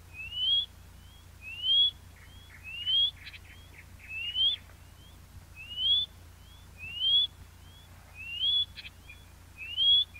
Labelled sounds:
Blyth's Reed Warbler (Acrocephalus dumetorum)